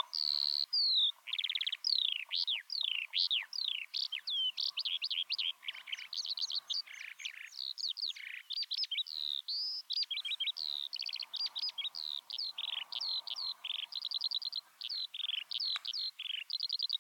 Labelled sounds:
Eurasian Skylark (Alauda arvensis)
- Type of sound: song